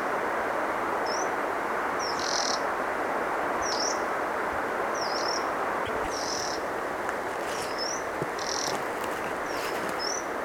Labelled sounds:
Taiga Flycatcher (Ficedula albicilla)
- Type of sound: alarm call